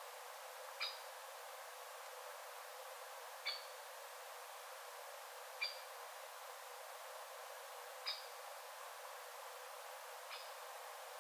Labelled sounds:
Great Spotted Woodpecker (Dendrocopos major)
- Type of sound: alarm call